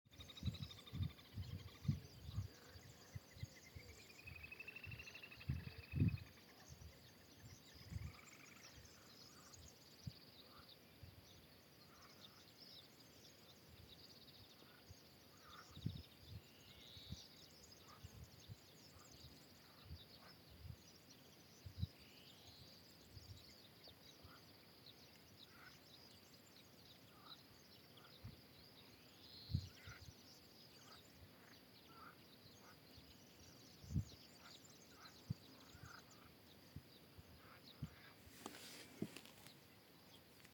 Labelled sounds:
Little Grebe (Tachybaptus ruficollis)
- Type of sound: call
- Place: Celico, Province of Cosenza, Calabria, Italy
- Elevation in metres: 1200
- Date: 2024-04-13 17:27